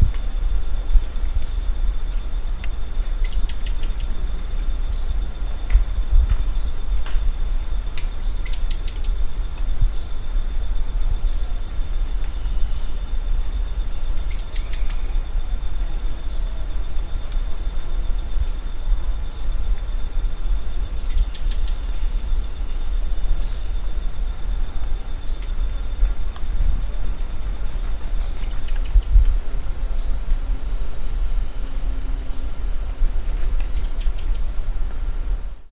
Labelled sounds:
Chestnut-capped Brushfinch (Arremon brunneinucha)
- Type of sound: song